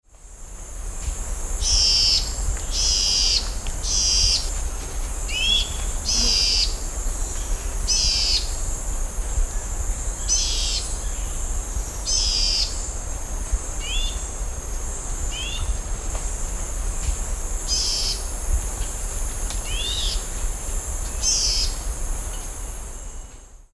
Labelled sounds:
Tawny-faced Gnatwren (Microbates cinereiventris)
- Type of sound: call
- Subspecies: cinereiventris
- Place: Esmeraldas: Charco Vicente, Río San Miguel, Cotacachi-Cayapas Ecological Reserve, Ecuador
- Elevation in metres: 300